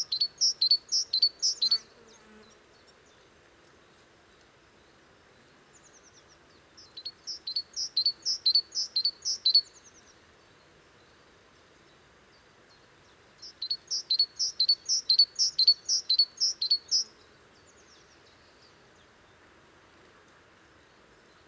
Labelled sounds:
Great Tit (Parus major)
- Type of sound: song